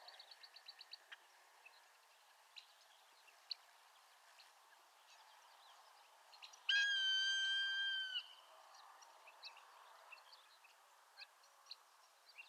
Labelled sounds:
Swainson's Hawk (Buteo swainsoni)
- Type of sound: call